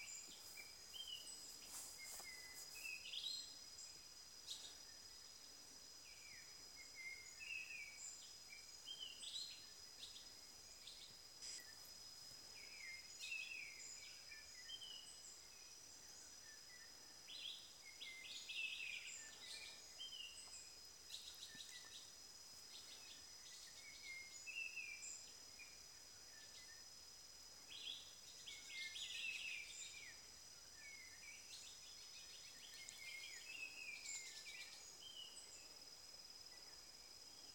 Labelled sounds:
Orange Ground Thrush (Geokichla gurneyi)
- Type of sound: call